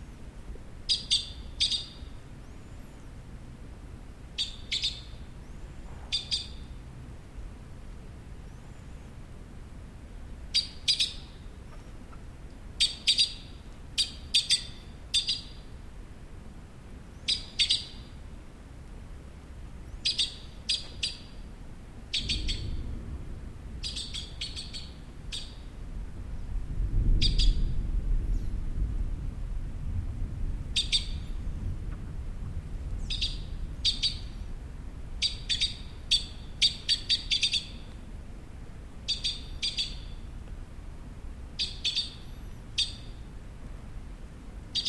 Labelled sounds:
Yellow-billed Blue Magpie (Urocissa flavirostris)
- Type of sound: call